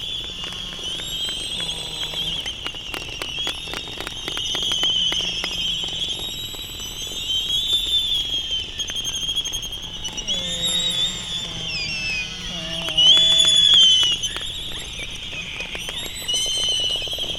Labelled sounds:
Laysan Albatross (Phoebastria immutabilis)